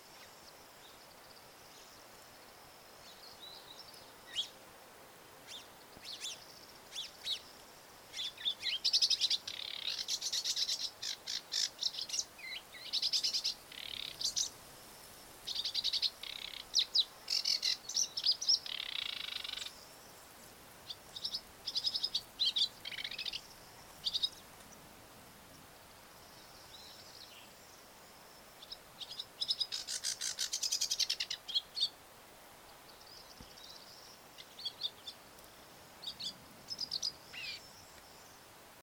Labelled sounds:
Sedge Warbler (Acrocephalus schoenobaenus)
- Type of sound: song